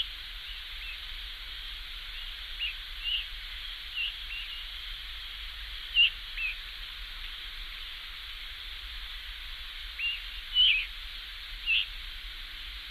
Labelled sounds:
Veery (Catharus fuscescens)
- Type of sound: flight call